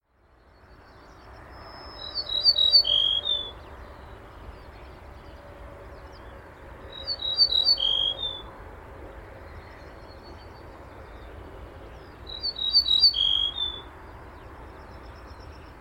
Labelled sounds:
Ortolan Bunting (Emberiza hortulana)
- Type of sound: song
- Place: Berlin, Berlin, Germany
- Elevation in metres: 70
- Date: 2015-04-22 05:30